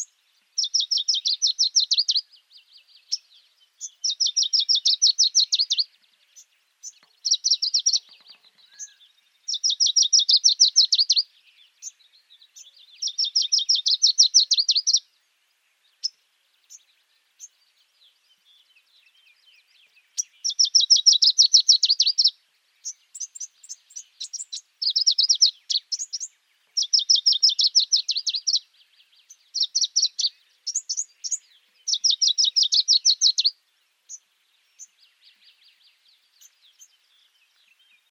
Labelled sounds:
Lucy's Warbler (Leiothlypis luciae)